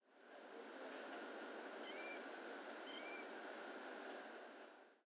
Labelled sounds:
Little Grebe (Tachybaptus ruficollis)
- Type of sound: flight call, nocturnal flight call
- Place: Tychy Hetmańska (near Tychy), Tychy, śląskie, Poland
- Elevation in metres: 260
- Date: 2020-06-28 23:40
- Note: Nocturnal recording in the city, high pass filter 300 Hz 48 dB, ZOOM H1n. Like XC567962